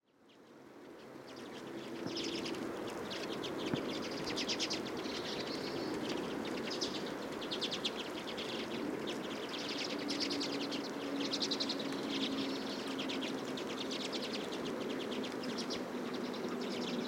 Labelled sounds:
Common Redpoll (Acanthis flammea)
- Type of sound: call, flight call
- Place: Landsort, Nynäshamn Municipality, Stockholms län, Sweden
- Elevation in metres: 10
- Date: 2023-11-12 12:00